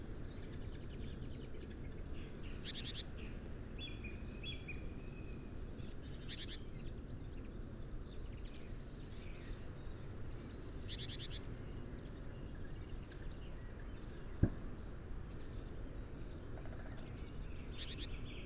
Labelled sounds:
Great Tit (Parus major)
- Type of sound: song
- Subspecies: newtoni
- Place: Ryedale District, (near West Lutton), North Yorkshire, England, United Kingdom
- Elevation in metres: 100
- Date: 2019-04-08 07:20